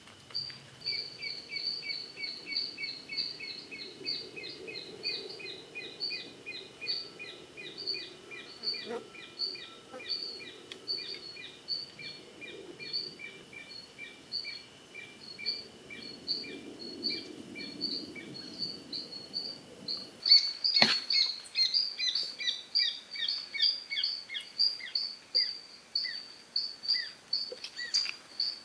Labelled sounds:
Paradise Jacamar (Galbula dea)
- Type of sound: song
- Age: adult
- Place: Sinop, Mato Grosso, Estrada Clotilde, Brazil
- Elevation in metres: 380
- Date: 2022-09-20 18:16
- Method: in the hand